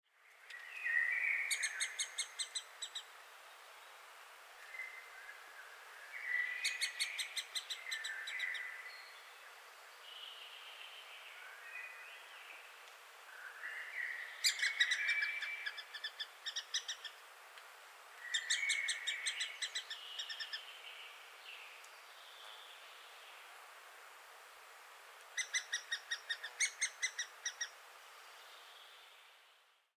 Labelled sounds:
Great Spotted Woodpecker (Dendrocopos major)
- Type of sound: begging call, hatchling or nestling
- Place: Gmina Iłowo-Osada (near Iłowo-Osada), działdowski, warmińsko-mazurskie, Poland
- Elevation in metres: 160
- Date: 2014-06-11 07:30